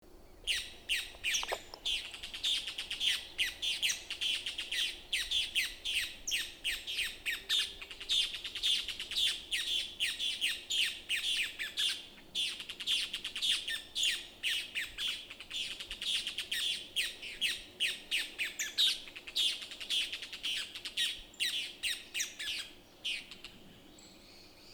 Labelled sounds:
Caatinga Cacholote (Pseudoseisura cristata)
- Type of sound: song
- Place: Eunápolis, Bahia, Brazil
- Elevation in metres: 200
- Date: 2013-08-15 06:30
- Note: FCF0962 - Fonoteca Casa da Floresta